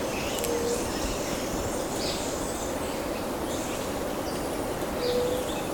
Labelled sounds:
White-tipped Dove (Leptotila verreauxi)
- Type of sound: song
- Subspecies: verreauxi
- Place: Tocaima, Cundinamarca, Colombia
- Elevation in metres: 400
- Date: 2018-08-19 10:05